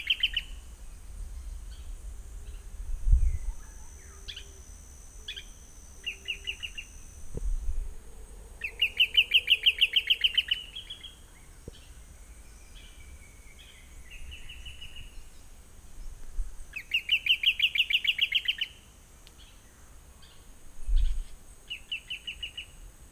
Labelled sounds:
Dusky Antbird (Cercomacroides tyrannina)